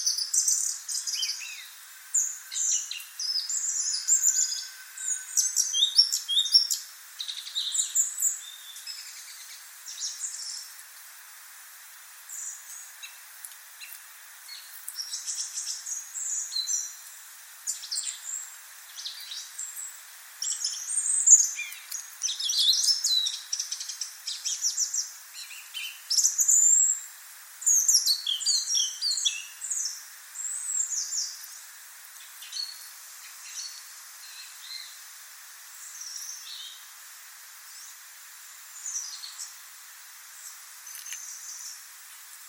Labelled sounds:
Song Thrush (Turdus philomelos)